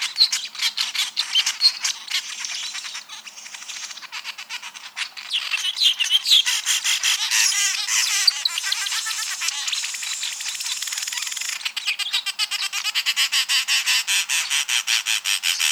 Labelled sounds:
Cape Weaver (Ploceus capensis)
- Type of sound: song